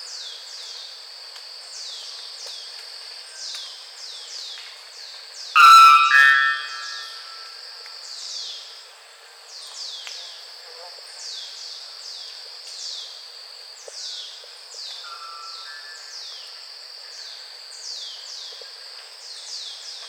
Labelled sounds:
White Bellbird (Procnias albus)
- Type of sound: song